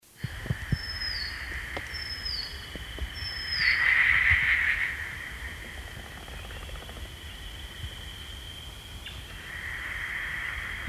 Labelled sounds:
Band-winged Nightjar (Systellura longirostris)
- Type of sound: song
- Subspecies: ruficervix
- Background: Penelope argyrotis (song)
- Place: Magdalena: San Lorenzo ridge, Sierra Nevada de Santa Marta, Colombia
- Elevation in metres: 2150
- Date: 2007-02-14 18:25
- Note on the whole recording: Edge of humid forest. Krabbe (2008) cut 1. Tape reference: A 88-100